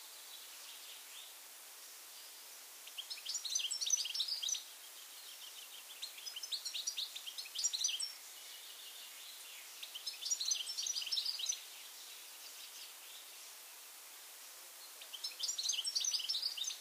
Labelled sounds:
European Goldfinch (Carduelis carduelis)